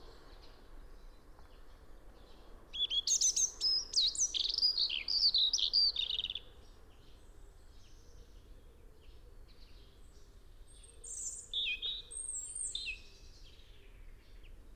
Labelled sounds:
European Robin (Erithacus rubecula)
- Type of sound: song
- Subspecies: melophilus
- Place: Ryedale District (near West Lutton), North Yorkshire, England, United Kingdom
- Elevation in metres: 110
- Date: 2019-01-21 08:28
- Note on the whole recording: Robin song ... not filtered parabolic ... parabolic ... background noise